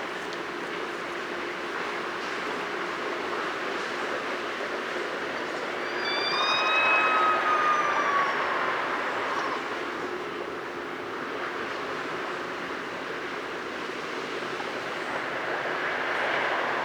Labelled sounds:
Philippine Megapode (Megapodius cumingii)
- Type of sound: song